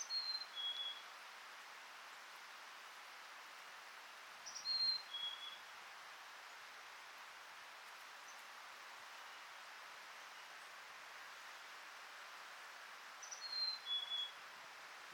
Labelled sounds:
Black-capped Chickadee (Poecile atricapillus)
- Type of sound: song